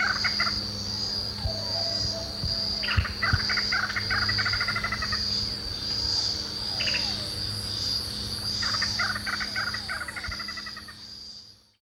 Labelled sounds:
Bananal Antbird (Cercomacra ferdinandi)
- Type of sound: song